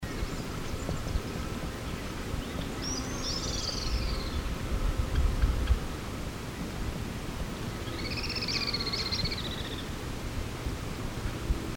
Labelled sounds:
White-banded Tyrannulet (Mecocerculus stictopterus)
- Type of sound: call
- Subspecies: stictopterus
- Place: Imbabura: 10 km NW Cuellaje, Cord. de Toisan, Ecuador
- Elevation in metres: 3050
- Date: 1991-09-14 06:50